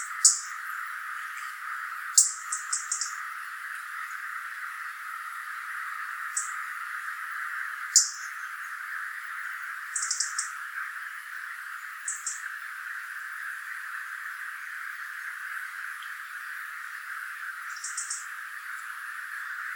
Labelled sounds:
European Robin (Erithacus rubecula)
- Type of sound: call